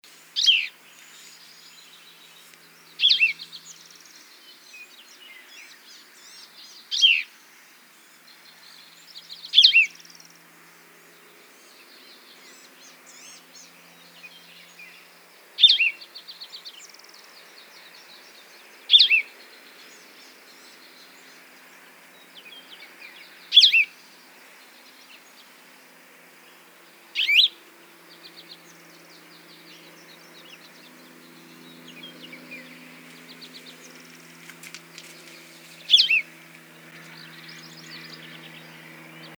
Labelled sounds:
Plumbeous Vireo (Vireo plumbeus)
- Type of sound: song
- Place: Cheyenne Mountain State Park, El Paso County, Colorado, United States
- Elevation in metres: 2000
- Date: 2017-06-02 06:33